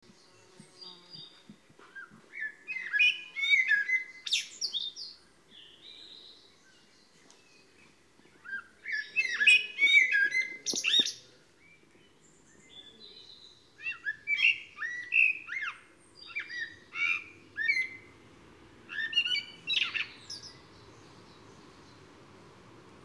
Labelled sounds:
Common Blackbird (Turdus merula)
- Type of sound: song
- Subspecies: cabrerae
- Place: Anaga (near Santa Cruz de Tenerife), Santa Cruz de Tenerife, Canary Islands, Spain
- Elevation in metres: 650
- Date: 2003-03-19 20:00